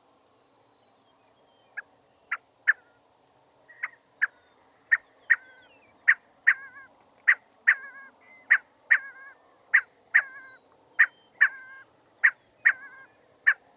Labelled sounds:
Scaled Quail (Callipepla squamata)